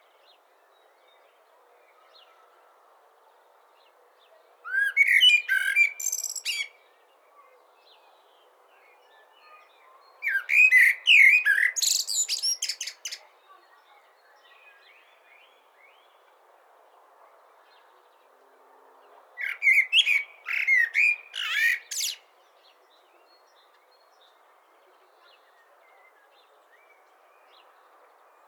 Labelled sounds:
Common Blackbird (Turdus merula)
- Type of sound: song